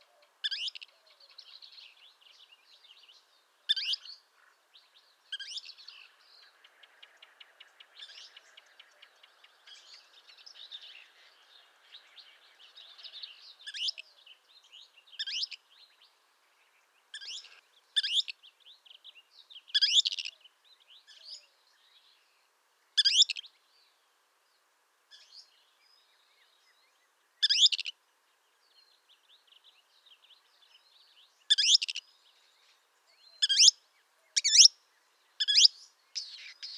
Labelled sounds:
Thick-billed Kingbird (Tyrannus crassirostris)